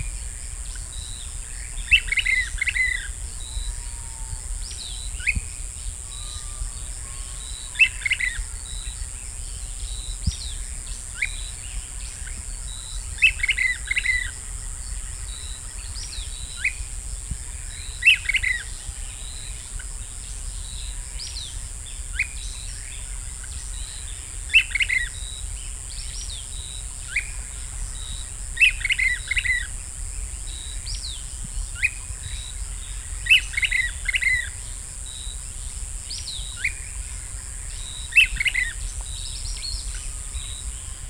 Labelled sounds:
Brown-crested Flycatcher (Myiarchus tyrannulus)
- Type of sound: dawn song